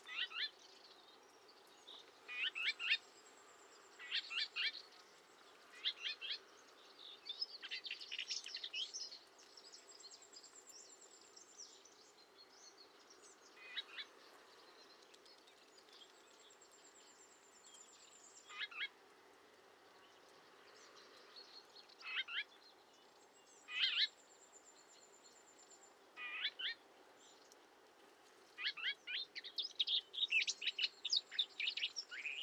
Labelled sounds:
Common Whitethroat (Curruca communis)